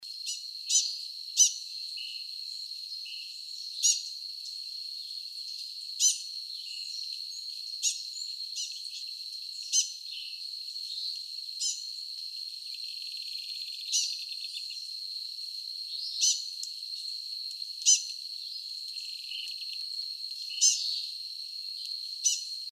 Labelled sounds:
Rufous-headed Tanager (Hemithraupis ruficapilla)
- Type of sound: call
- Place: Inhotim, Brumadinho, Minas Gerais State, Brazil
- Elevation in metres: 800
- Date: 2009-12-18 06:47